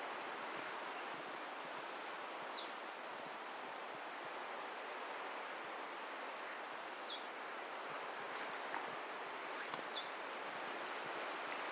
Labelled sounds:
Hume's Leaf Warbler (Phylloscopus humei)
- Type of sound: call
- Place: Ostklippe, Helgoland, Schleswig-Holstein, Germany
- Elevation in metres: 10
- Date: 2022-11-04 11:30
- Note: Same bird as XC762208 but different call type. Comment by Stanislas Wroza: "Two other types of calls that are more rarely heard. Firstly, an abbreviated version of the classic call, sometimes heard on the breeding sites. Secondly, the "short call" of Hume's Leaf Warbler, which is often heard when the birds fly and chase each other."